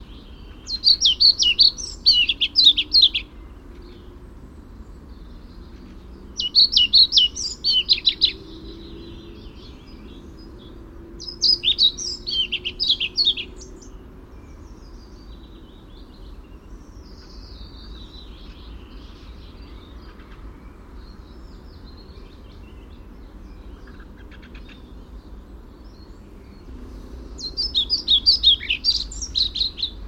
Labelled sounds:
European Pied Flycatcher (Ficedula hypoleuca)
- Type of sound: song
- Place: Gothenburg, Göteborg, Västra Götalands län, Sweden
- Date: 1990-05-05 05:00